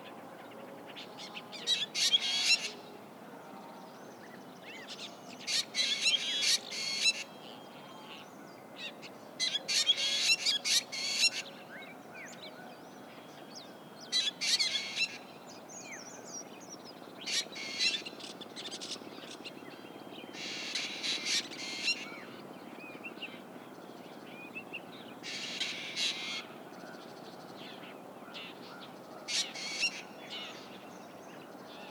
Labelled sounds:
Black Drongo (Dicrurus macrocercus)
- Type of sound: song